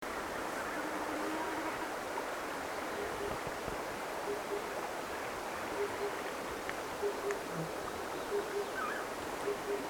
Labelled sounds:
Common Snipe (Gallinago gallinago)
- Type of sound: alarm call
- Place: Momskiy Natsional'nyy Ulus, Sakha Republic, Russian Federation
- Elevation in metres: 440
- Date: 2021-06-10 09:00